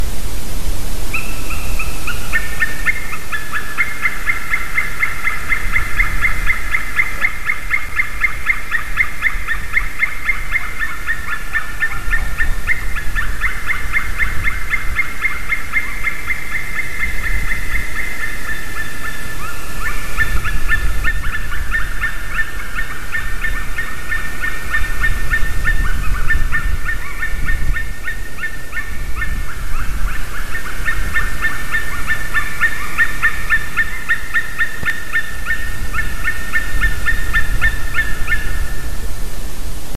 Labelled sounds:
White-tailed Eagle (Haliaeetus albicilla)
- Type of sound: dawn song, duet, song, territorial song
- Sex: female, male
- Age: adult
- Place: Vecpils pagasts, Durbe Municipality, Latvia
- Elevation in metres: 70
- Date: 2021-03-06 06:13
- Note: The eagle couple sing a territorial song together near their nest. The female's voice has lower pitch than the male's. (The female is a mezzo soprano or even alto while the male is a tenor.) Recording is made with a video camera placed at the nest of a white-tailed sea eagle at the altitude of about 25 m above ground. Recording is not modified in any way. The microphone is placed under the nest. Habitat is a mixed forest with broadleaved and coniferous trees with some wetland